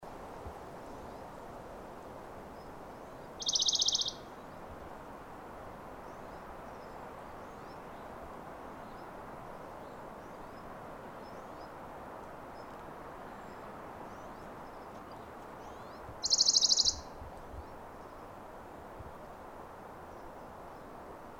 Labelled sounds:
Western Bonelli's Warbler (Phylloscopus bonelli)
- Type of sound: song
- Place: Esparreguera, Catalonia, Spain
- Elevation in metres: 170
- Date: 2009-04-28 14:00
- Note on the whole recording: singing in a pine wood (Pinus halepensis)